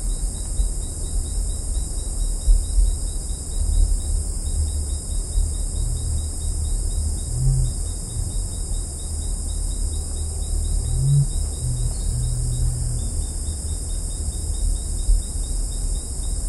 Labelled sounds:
Razor-billed Curassow (Mitu tuberosum)
- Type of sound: song